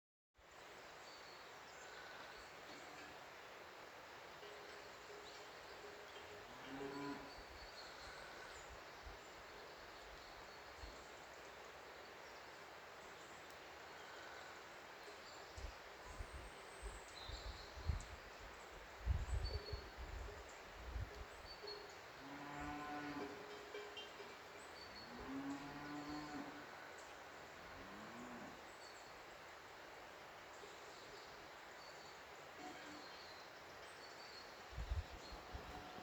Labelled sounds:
Lesser Spotted Woodpecker (Dryobates minor)
- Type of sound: drumming
- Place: Cotronei, Provincia di Crotone, Calabria, Italy
- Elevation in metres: 360
- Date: 2021-02-10 10:10